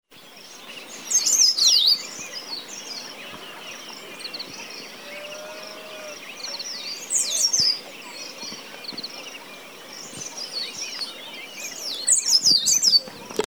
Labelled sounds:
Thick-billed Seedeater (Crithagra burtoni)
- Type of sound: song
- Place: Kibungo area, Rwanda
- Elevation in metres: 1500
- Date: 2010-09-06 11:00